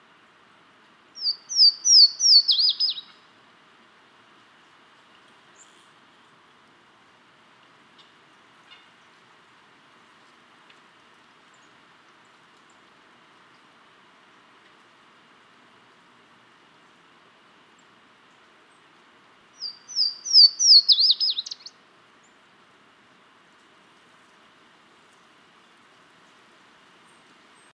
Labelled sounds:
Louisiana Waterthrush (Parkesia motacilla)
- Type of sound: song